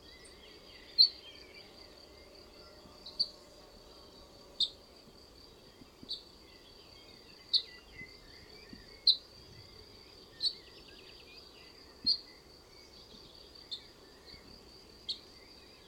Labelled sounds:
Ortolan Bunting (Emberiza hortulana)
- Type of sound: call